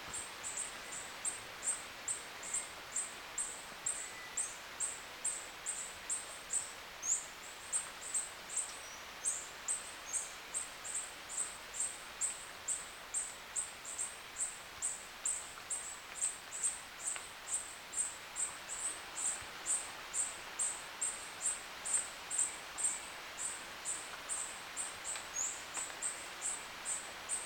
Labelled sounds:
Tawny-bellied Hermit (Phaethornis syrmatophorus)